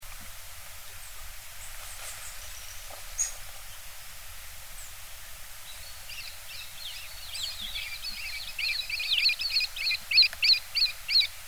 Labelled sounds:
Biscutate Swift (Streptoprocne biscutata)
- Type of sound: flight call
- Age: adult
- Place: Pico Caledônia, RJ, Brazil
- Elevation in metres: 1900
- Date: 2020-09-11 10:28
- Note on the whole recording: Streptoprocne swifs flight call. Species not identified. Could be S. zonaris or S. biscutata or both mixed. Details not seen